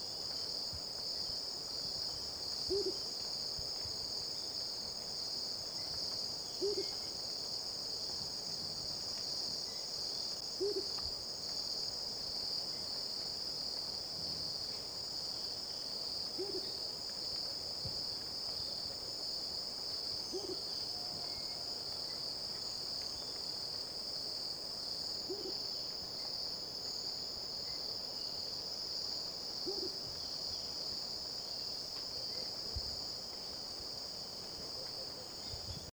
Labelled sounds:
Rufous Motmot (Baryphthengus martii)
- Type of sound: song